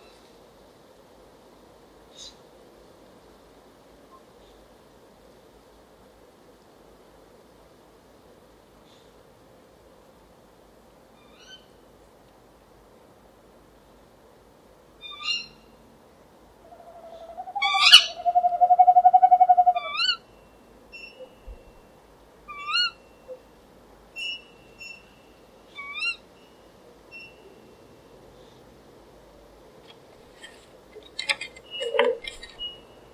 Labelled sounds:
Tawny Owl (Strix aluco)
- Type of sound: call